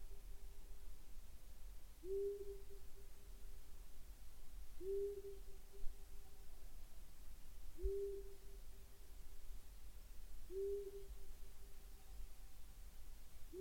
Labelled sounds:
Long-eared Owl (Asio otus)
- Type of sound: song